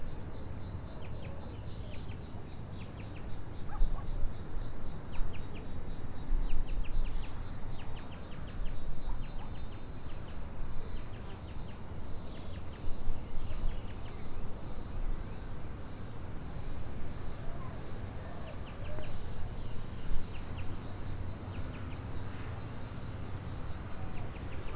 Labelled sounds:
Blue Dacnis (Dacnis cayana)
- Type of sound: call
- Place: Parque da Cidade, Niterói, Rio de Janeiro, Brazil
- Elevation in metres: 260
- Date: 2019-09-10 07:15